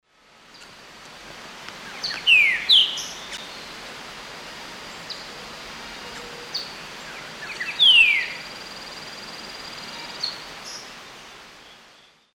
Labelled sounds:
Streaked Saltator (Saltator striatipectus)
- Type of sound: song
- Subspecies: flavidicollis
- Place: Loja: Macará-Zapotillo road, Ecuador
- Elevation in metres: 500